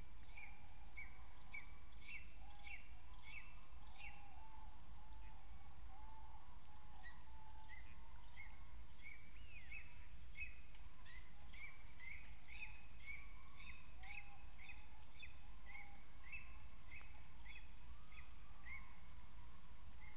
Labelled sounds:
Greater Spotted Eagle (Clanga clanga)